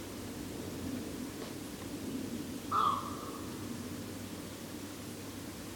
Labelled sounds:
Eurasian Bittern (Botaurus stellaris)
- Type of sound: flight call, nocturnal flight call
- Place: Great Britain (near Meppershall), Central Bedfordshire, England, United Kingdom
- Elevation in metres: 70
- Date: 2023-09-01 01:26
- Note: Recorder runs all night in garden in semi-rural Bedfordshire, UK. No modification to recording